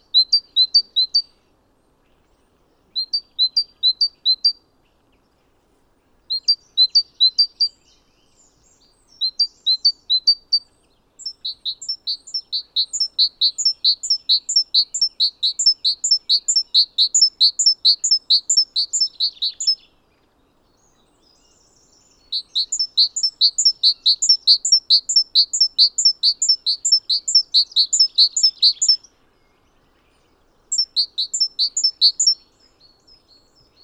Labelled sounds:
Great Tit (Parus major)
- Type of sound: song